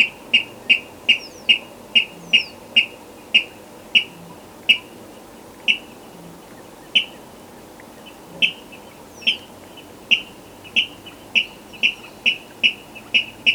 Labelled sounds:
Water Rail (Rallus aquaticus)